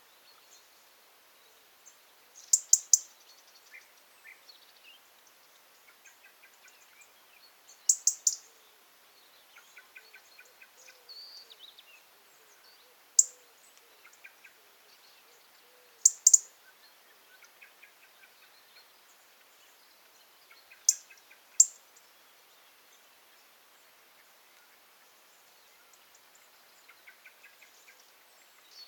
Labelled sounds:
European Robin (Erithacus rubecula)
- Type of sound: call